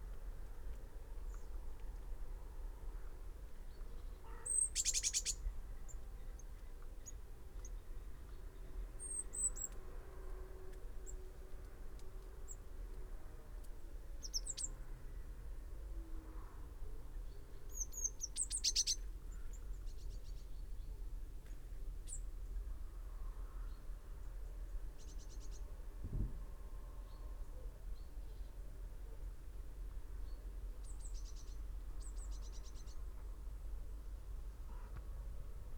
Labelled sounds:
Eurasian Blue Tit (Cyanistes caeruleus)
- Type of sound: call